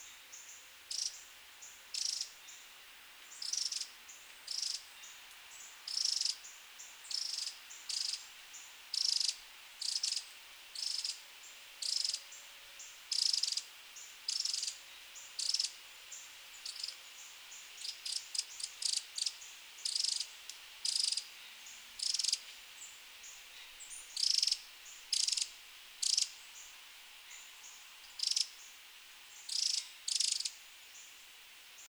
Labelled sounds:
Winter Wren (Troglodytes hiemalis)
- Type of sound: alarm call